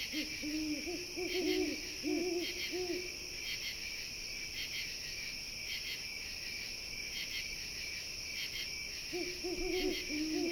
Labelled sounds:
Great Horned Owl (Bubo virginianus)
- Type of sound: call